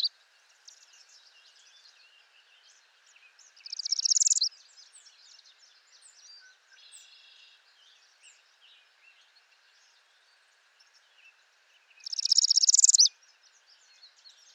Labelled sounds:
Northern Parula (Setophaga americana)